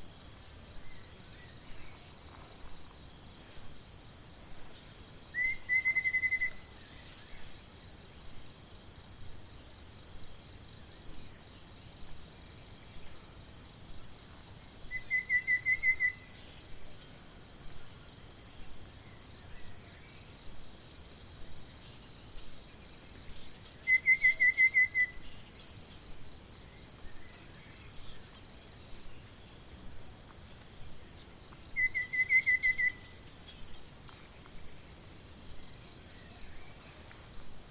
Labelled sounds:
Buff-chested Babbler (Cyanoderma ambiguum)
- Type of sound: song